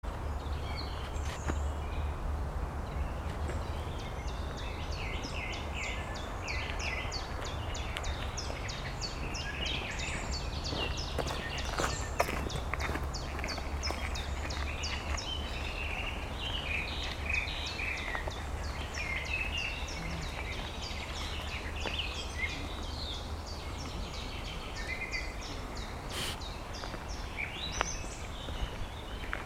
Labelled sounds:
Common Chiffchaff (Phylloscopus collybita)
- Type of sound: song
- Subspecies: abietinus
- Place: Botanicheskiy sad (near Cheboksary), Gorod Cheboksary, Chuvashia, Russian Federation
- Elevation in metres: 170
- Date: 2019-06-09 09:30